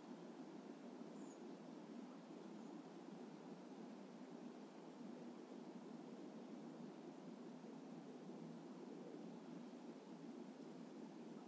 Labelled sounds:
Redwing (Turdus iliacus)
- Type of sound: call